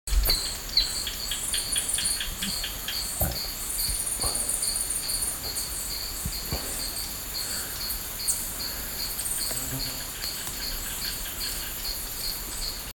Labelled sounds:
Madagascar Yellowbrow (Crossleyia xanthophrys)
- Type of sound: call
- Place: Vohiparara Section, Ranomafana National Park, Madagascar
- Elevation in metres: 1100
- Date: 2021-01-12 17:10
- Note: Recorded with an iPhone 6s